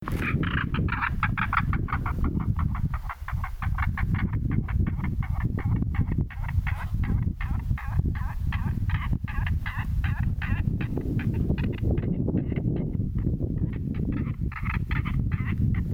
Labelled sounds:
Northern Black Korhaan (Afrotis afraoides)
- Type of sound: call, flight call, flight display call
- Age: adult
- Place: Florisbad Quarternary Research Station, grassland area, Soutpan, Free State, South Africa
- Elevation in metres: 1300
- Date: 2021-10-15 08:00